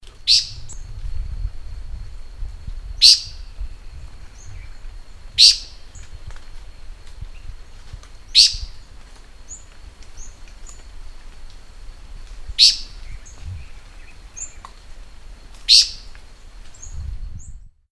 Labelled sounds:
Pale-browed Treehunter (Cichlocolaptes leucophrus)
- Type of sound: call
- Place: Serra do Mar State Park. Cunha, Brazil
- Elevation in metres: 1100
- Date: 2007-10-04 11:00